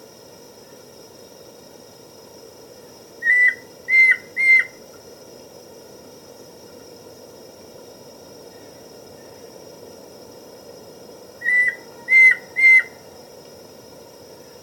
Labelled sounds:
White-bellied Antpitta (Grallaria hypoleuca)